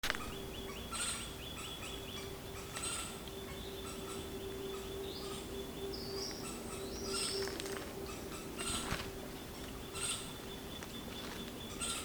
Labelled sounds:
Crimson-crested Woodpecker (Campephilus melanoleucos)
- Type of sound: song
- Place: vereda El Delirio, Orocue, Casanare, Colombia
- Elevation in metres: 130
- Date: 2012-02-28 08:30